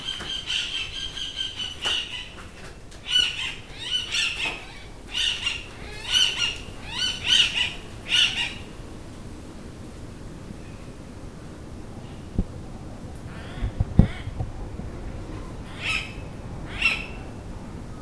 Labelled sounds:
Roadside Hawk (Rupornis magnirostris)
- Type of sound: call
- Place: Coatzacoalcos, Coatzacoalcos Municipality, Veracruz, Mexico
- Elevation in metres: 20
- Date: 2024-01-24 16:00